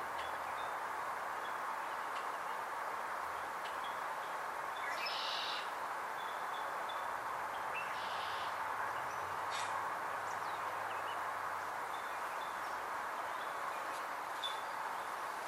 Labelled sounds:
Red-winged Blackbird (Agelaius phoeniceus)